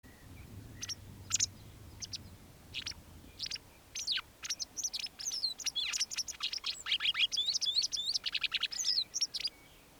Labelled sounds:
White Wagtail (Motacilla alba)
- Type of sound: song
- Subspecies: alba
- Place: Petropavlovo, Kilemarskiy Rayon, Respublika Mariy El, Russian Federation
- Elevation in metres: 80
- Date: 2019-05-04 04:00